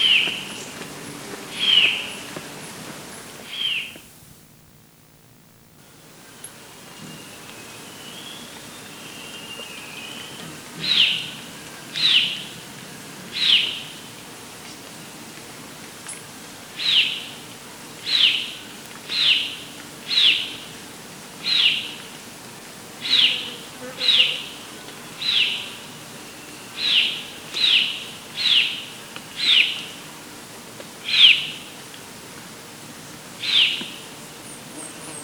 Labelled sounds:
Turquoise Jay (Cyanolyca turcosa)
- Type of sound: call